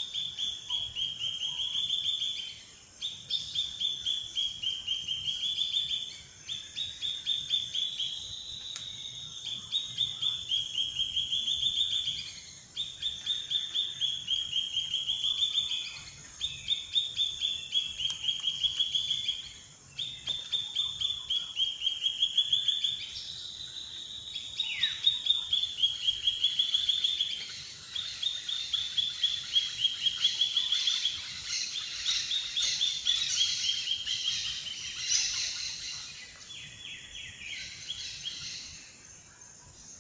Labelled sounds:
Scaly-throated Leaftosser (Sclerurus guatemalensis)
- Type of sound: song